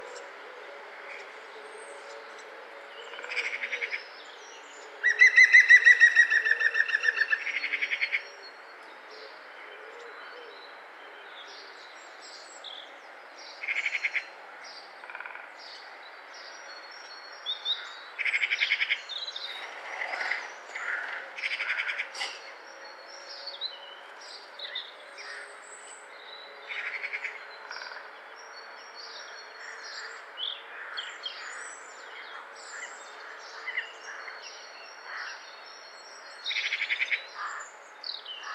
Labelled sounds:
European Green Woodpecker (Picus viridis)
- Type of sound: call, drumming
- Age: adult
- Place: Frankfurt am Main, Germany
- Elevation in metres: 120
- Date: 2024-02-18 07:35
- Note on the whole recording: Calling and drumming of an European Green Woodpecker (Picus viridis). (Thanks to Ulf Elman for identifying the species.) A lot of other birds can be heard, so it's also a soundscape. I appreciate all hints to the ID of birds I haven't mentioned in the "also" category. Suburban area with gardens bordering a rural area, all with trees, bushes and lawns. Olympus LS-3; Gain: 10 dB; NR: -9 dB; HPF: Yes; LPF: Yes; SNR-Quality: B (42 dB ISO /ITU). Weather: 5°C, windstill, high cloud coverage